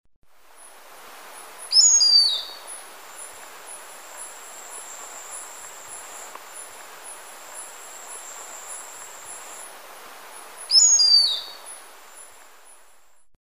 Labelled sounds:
White-rumped Hawk (Parabuteo leucorrhous)
- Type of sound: flight call
- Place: Pichincha: Tandayapa ridge 3 km SSW Tandayapa, Ecuador
- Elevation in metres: 2350
- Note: Moore et al. 2013: Bird Sounds of Ecuador DVD Looped once at natural interval